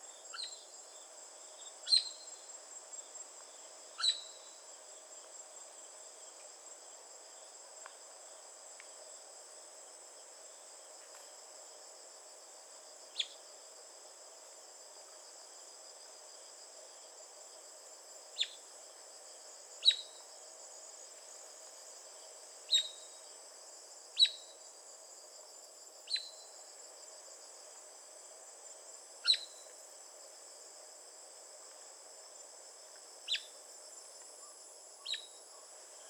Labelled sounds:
Asian Barred Owlet (Glaucidium cuculoides)
- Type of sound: call